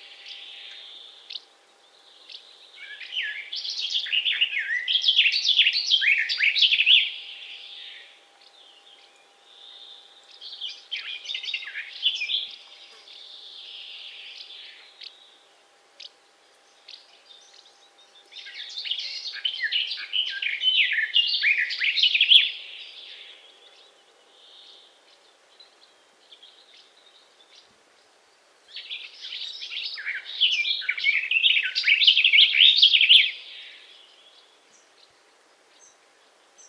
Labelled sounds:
Garden Warbler (Sylvia borin)
- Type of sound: song